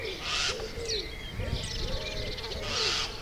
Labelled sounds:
Common Starling (Sturnus vulgaris)
- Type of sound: call
- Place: Gedser, Danmarksgade, Denmark
- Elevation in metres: 8
- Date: 2017-05-21 07:46
- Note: Volume increase applied. Call resembling the call of a jay (Garrulus glandarius)